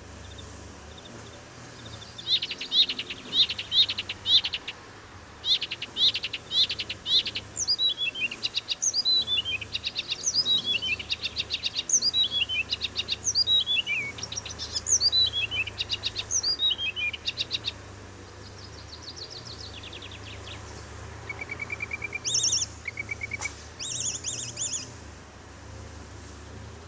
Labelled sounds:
Icterine Warbler (Hippolais icterina)
- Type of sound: song